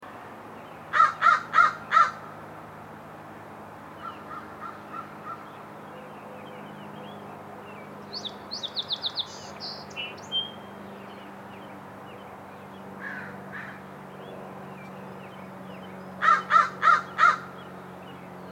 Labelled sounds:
American Crow (Corvus brachyrhynchos)
- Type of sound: call
- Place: Revelstoke, Columbia-Shuswap, British Columbia, Canada
- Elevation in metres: 440
- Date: 2016-06-28 07:00